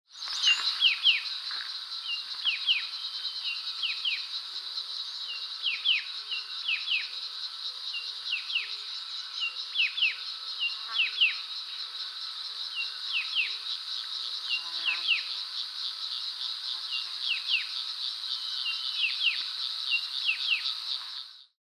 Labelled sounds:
Himalayan Shrike-babbler (Pteruthius ripleyi)
- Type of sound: song
- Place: NW of Pangot, Uttarakhand, India
- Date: 2019-04-12 11:00